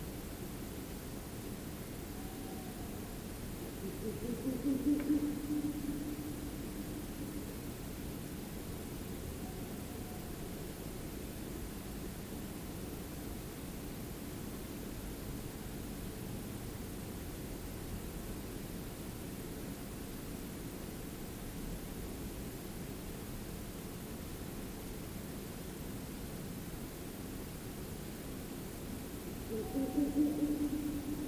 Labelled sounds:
Ural Owl (Strix uralensis)
- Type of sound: song